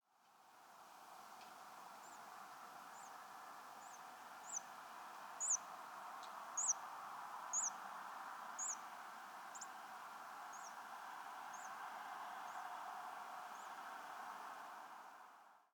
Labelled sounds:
Hawfinch (Coccothraustes coccothraustes)
- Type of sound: nocturnal flight call
- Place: Panazol, Haute-Vienne, Nouvelle-Aquitaine, France
- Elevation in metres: 300
- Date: 2021-10-28 04:15
- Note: "Sii" and "Tsip"